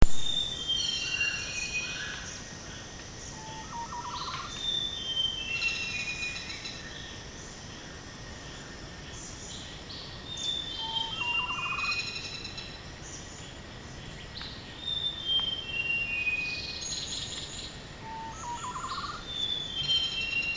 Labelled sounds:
Green Broadbill (Calyptomena viridis)
- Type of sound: call
- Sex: male
- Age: adult
- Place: Tanintharyi (near Chaung-nauk-pyan), Myeik, Tanintharyi Region, Myanmar
- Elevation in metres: 120
- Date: 2015-05-26 17:00